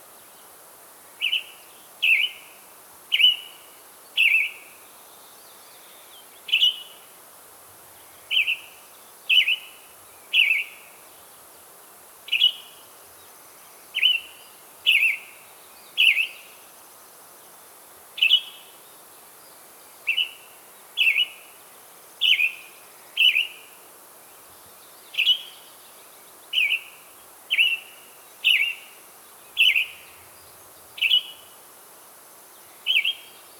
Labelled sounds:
Western Tanager (Piranga ludoviciana)
- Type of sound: song